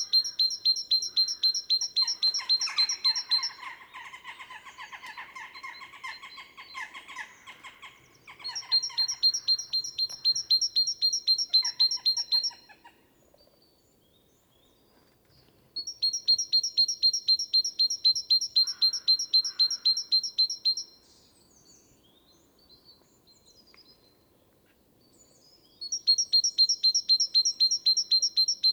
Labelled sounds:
Great Tit (Parus major)
- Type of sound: song